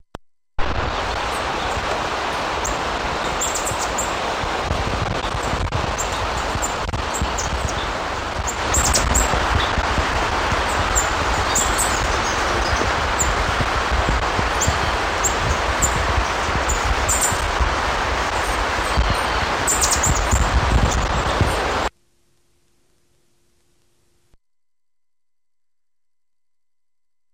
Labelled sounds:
Slaty Tanager (Creurgops dentatus)
- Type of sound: call
- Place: Rocotal, Manu Road, Cusco, Peru
- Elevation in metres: 1900
- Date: 2007-11-25
- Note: Male (with female and juvenile)